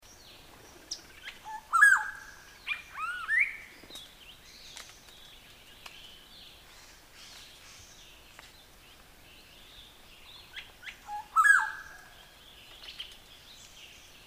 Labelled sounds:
Black-hooded Oriole (Oriolus xanthornus)
- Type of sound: call
- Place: Sorng Rokavorn Community Forest, Oddar Meanchey Province, Cambodia
- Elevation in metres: 60
- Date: 2010-11-25 10:00